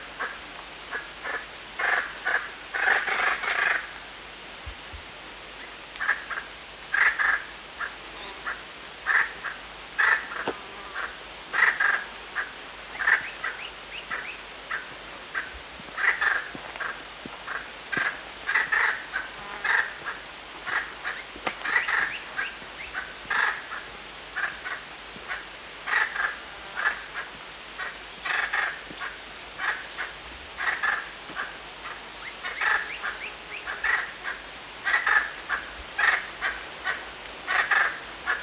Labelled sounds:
Blue-banded Toucanet (Aulacorhynchus coeruleicinctis)
- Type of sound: call